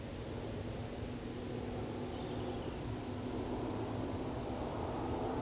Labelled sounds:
Water Rail (Rallus aquaticus)
- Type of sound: nocturnal flight call
- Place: Rebigue, Haute-Garonne, Occitanie, France
- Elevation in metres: 280
- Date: 2020-10-29 22:30